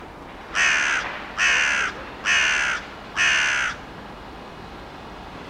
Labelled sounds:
Carrion Crow (Corvus corone)
- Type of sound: call, flight call
- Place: Great Britain (near London), Greater London, England, United Kingdom
- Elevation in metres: 70
- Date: 2020-09-01 07:00